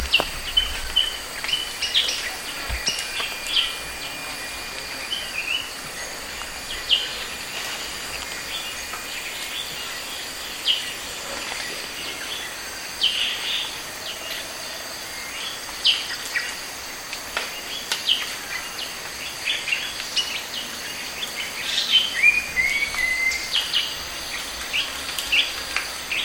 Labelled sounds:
Black-headed Bulbul (Brachypodius melanocephalos)
- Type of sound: song
- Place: Ulu Guar, Kuala Kangsar, Manong, Perak, Malaysia
- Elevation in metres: 550
- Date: 2013-08-31 10:00